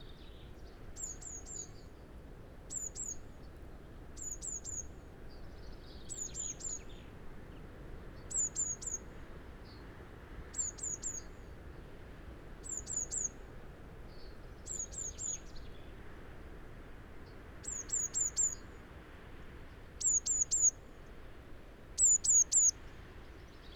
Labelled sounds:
Eurasian Blue Tit (Cyanistes caeruleus)
- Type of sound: call
- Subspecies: obscurus
- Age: adult
- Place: Ryedale District (near West Lutton), North Yorkshire, England, United Kingdom
- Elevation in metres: 100
- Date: 2022-03-13 08:10
- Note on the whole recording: Blue tit call ... not edited ... background noise ... call change 03:26